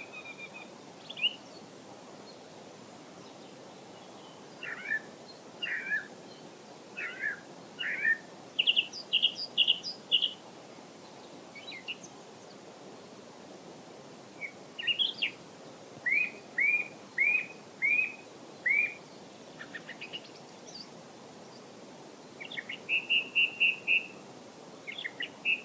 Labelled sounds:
Song Thrush (Turdus philomelos)
- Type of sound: song